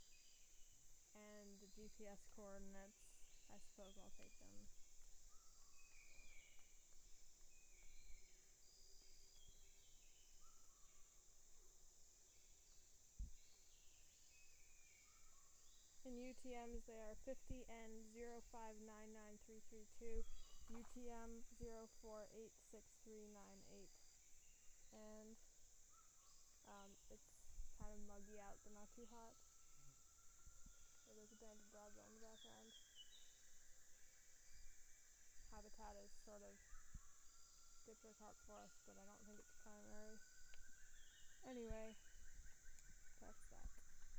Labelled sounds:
Sunda Scimitar Babbler (Pomatorhinus bornensis)
- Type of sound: call